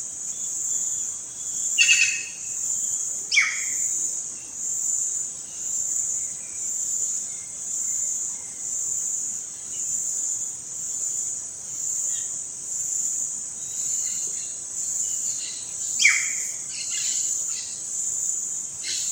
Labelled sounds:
Black-chested Jay (Cyanocorax affinis)
- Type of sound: song